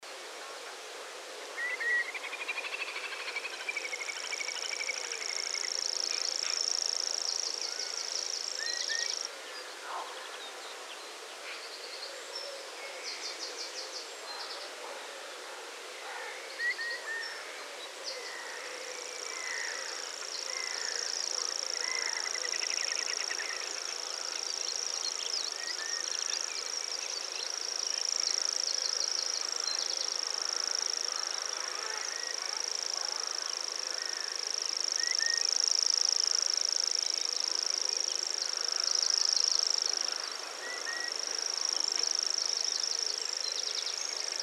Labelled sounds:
Common Grasshopper Warbler (Locustella naevia)
- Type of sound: song
- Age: adult
- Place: East Bank, Cley NNT Reserve, North Norfolk District, Norfolk, England, United Kingdom
- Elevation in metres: 0
- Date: 2021-07-11 06:12